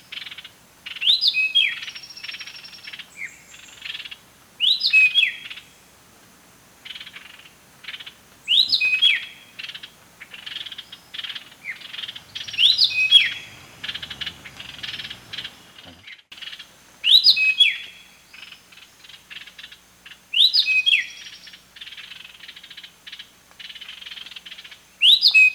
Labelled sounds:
White-breasted Wood Wren (Henicorhina leucosticta)
- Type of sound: song